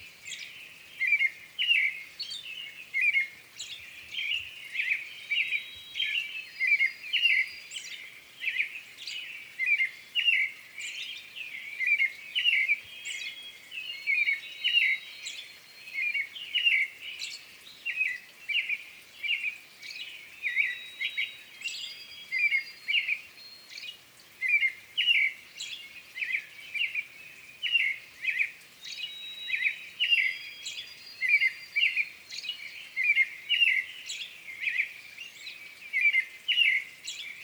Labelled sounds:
American Robin (Turdus migratorius)
- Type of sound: song